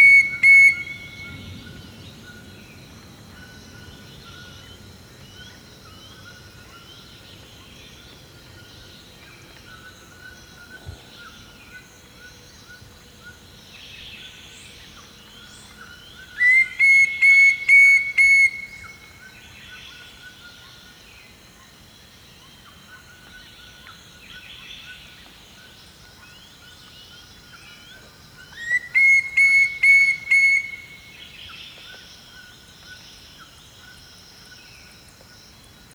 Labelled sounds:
Ringed Woodpecker (Celeus torquatus)
- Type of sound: song